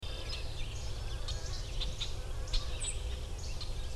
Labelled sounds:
Red-winged Blackbird (Agelaius phoeniceus)
- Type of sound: call
- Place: Wood Buffalo (near Fort McMurray), Division No. 16, Alberta, Canada
- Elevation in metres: 260
- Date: 2013-06-01 05:00